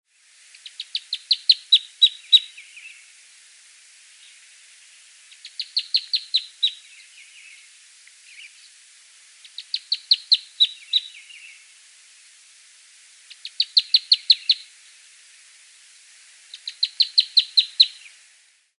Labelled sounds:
Chaco Earthcreeper (Tarphonomus certhioides)
- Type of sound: song
- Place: Mercedes, Corrientes, Argentina
- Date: 1999-11-26